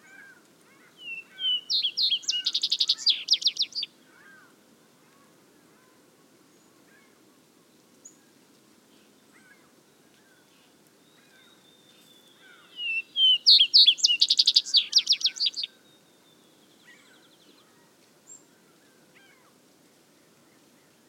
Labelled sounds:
Vesper Sparrow (Pooecetes gramineus)
- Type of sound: song